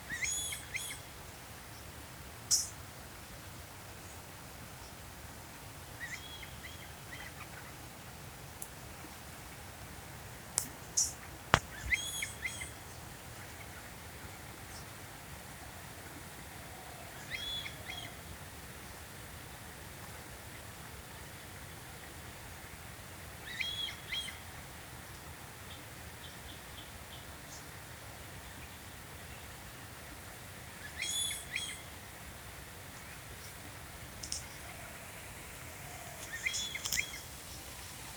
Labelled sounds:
Crested Serpent Eagle (Spilornis cheela)
- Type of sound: flight call
- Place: Varadhamanathi dam, Palani, Tamil Nadu, India
- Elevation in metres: 360
- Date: 2021-01-17 11:06
- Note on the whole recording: Recorded at Varadhamanathi dam, located in the lower elevation of The Palani Hills, Western Ghats